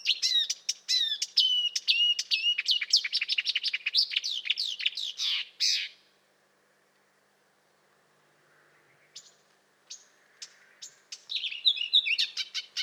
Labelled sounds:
Marsh Warbler (Acrocephalus palustris)
- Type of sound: song